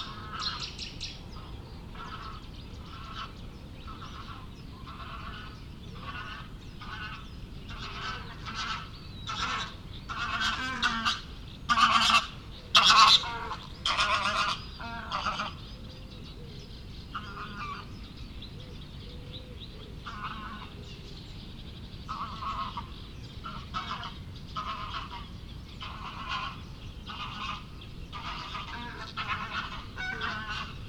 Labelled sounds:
Greylag Goose (Anser anser)